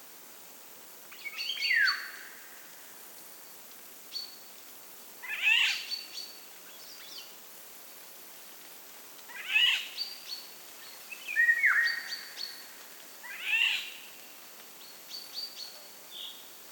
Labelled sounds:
Eurasian Golden Oriole (Oriolus oriolus)